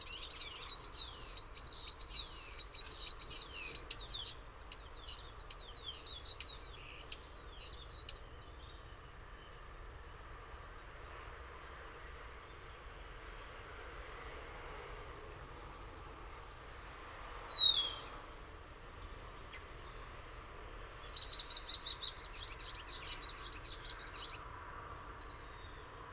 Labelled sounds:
Common Starling (Sturnus vulgaris)
- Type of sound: song